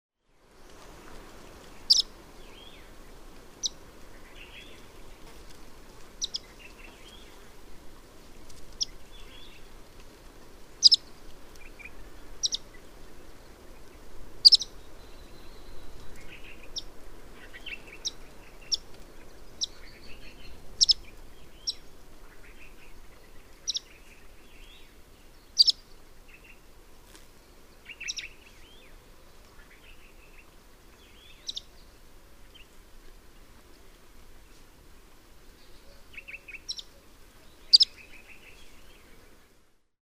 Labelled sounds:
African Silverbill (Euodice cantans)
- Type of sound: call
- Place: Ayn Hamran, Dhofar Governorate, Oman
- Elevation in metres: 110
- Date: 2023-01-25 09:00